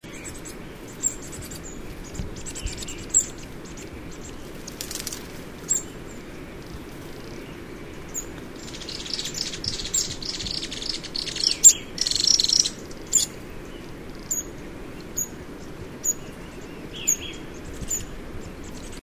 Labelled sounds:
Thorn-tailed Rayadito (Aphrastura spinicauda)
- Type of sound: call
- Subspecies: spinicauda
- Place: Chile Parque Alerce Andino, Chile
- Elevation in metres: 130
- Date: 2006-02-06